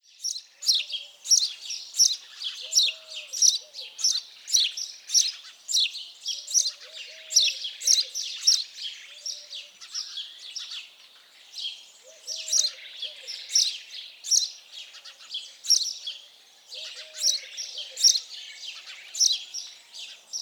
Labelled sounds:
Spanish Sparrow (Passer hispaniolensis)
- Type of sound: song
- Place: Mazzouna, Sidi Bou Zid, Tunisia
- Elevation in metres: 120
- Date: 2016-02-12 07:05